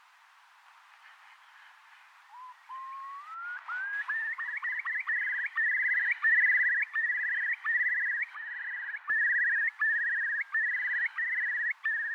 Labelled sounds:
Eurasian Curlew (Numenius arquata)
- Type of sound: flight call, song
- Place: Highland, Scotland, United Kingdom
- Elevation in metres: 300
- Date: 2016-05-06 06:00